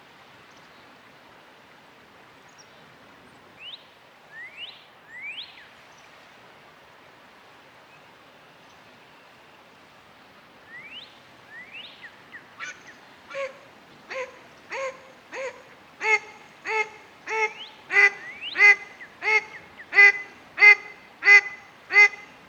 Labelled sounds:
Mallard (Anas platyrhynchos)
- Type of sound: call